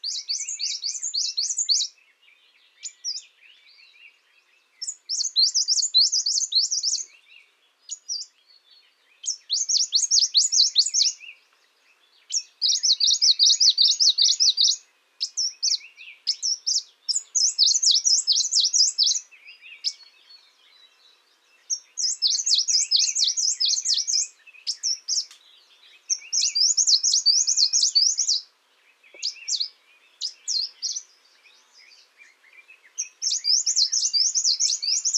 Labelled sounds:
Hartert's Leaf Warbler (Phylloscopus goodsoni)
- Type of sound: song